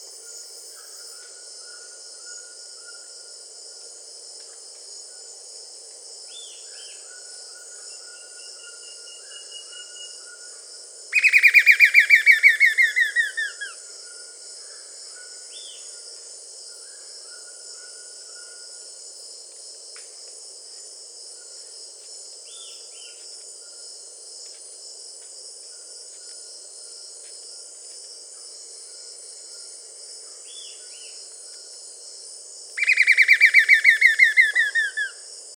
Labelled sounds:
Amazonian Barred Woodcreeper (Dendrocolaptes certhia)
- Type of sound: song